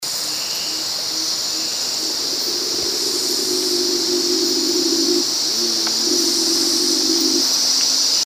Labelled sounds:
Cinnamon-bellied Imperial Pigeon (Ducula basilica)
- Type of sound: call
- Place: Nickel Mine Road, Weda Tengah, Kabupaten Halmahera Tengah, Maluku Utara, Indonesia
- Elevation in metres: 1000
- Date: 2016-10-11 10:00